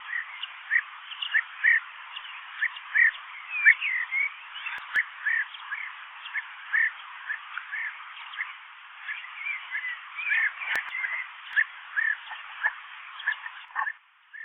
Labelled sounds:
European Bee-eater (Merops apiaster)
- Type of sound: call, flight call
- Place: Port-la-Nouvelle, Aude, Languedoc-Roussillon, France
- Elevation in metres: 10
- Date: 2013-06-07 17:00